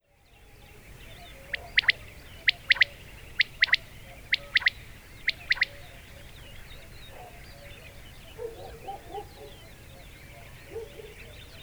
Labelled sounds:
Common Quail (Coturnix coturnix)
- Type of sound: song
- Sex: male
- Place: Tierra de Alba (near Olmillos de Castro), Zamora, Castile and León, Spain
- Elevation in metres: 750
- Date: 2023-04-21 6:50